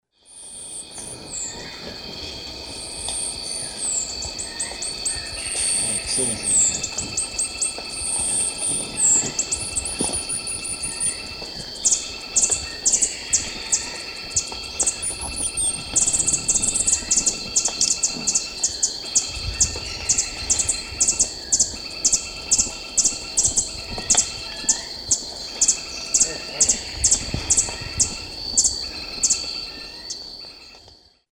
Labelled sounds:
Ecuadorian Piedtail (Phlogophilus hemileucurus)
- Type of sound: call, song
- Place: Napo: 3 km NW Guagua Sumaco, Ecuador
- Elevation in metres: 1260
- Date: 2001-11-29